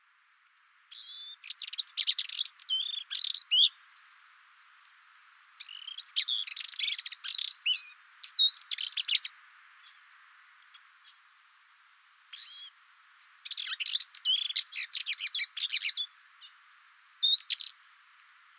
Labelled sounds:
Moltoni's Warbler (Curruca subalpina)
- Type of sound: song
- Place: Arbus, Provincia del Medio Campidano, Sardegna, Italy
- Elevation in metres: 40
- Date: 2017-05-11 19:00
- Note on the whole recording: same ind. as XC368922. Dune system with scattered bushes and lots of juniper sp